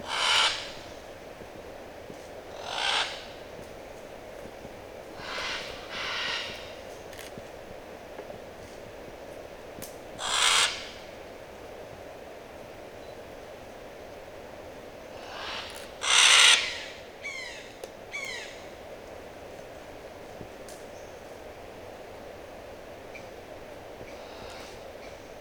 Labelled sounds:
Scarlet Macaw (Ara macao)
- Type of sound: call